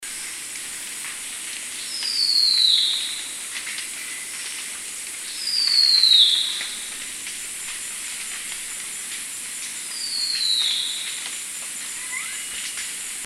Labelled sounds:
North Melanesian Cuckooshrike (Coracina welchmani)
- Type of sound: song
- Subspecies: kulambangrae
- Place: near Hambere, Kolombangara, New Georgia Group, Western Province, Solomon Islands
- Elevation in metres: 10
- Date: 2015-09-08 08:28